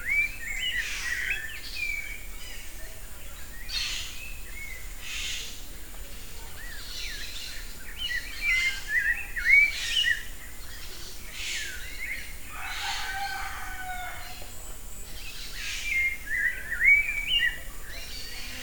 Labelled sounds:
Clay-colored Thrush (Turdus grayi)